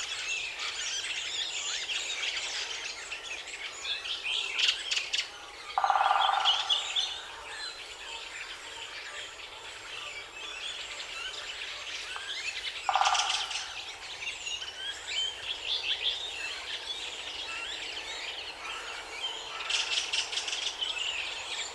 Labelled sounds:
Redwing (Turdus iliacus)
- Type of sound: song